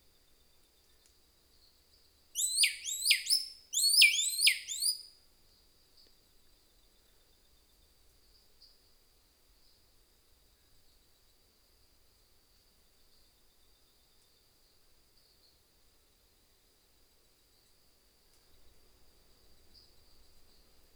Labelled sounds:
Cinnamon-vented Piha (Lipaugus lanioides)
- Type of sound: song
- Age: adult
- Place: RPPN Serra Bonita, Camacan-BA, Bahia, Brazil
- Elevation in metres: 800
- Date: 2022-10-04 7:40